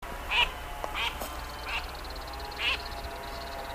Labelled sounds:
Andean Teal (Anas andium)
- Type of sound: flight call
- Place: Gravilleras de Siechia (Municipio de Guasca), Cundinamarca, Colombia
- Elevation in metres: 2600
- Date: 2014-01-22 16:00